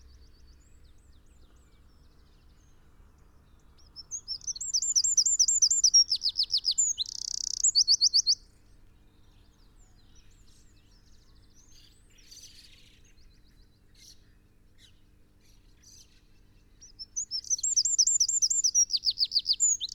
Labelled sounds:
Eurasian Wren (Troglodytes troglodytes)
- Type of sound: song